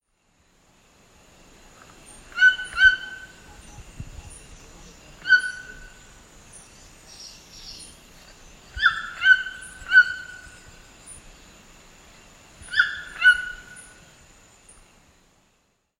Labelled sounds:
White-throated Toucan (Ramphastos tucanus)
- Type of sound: song
- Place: Rio Grande forest reserve, Bolívar, Venezuela
- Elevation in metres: 160
- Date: 2015-02-06 00:00